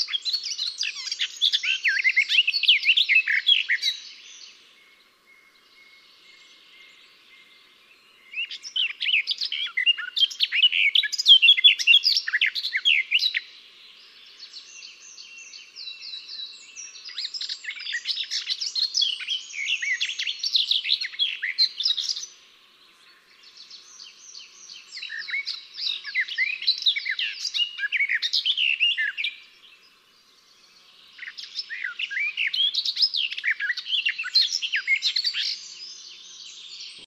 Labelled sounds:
Garden Warbler (Sylvia borin)
- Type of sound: Song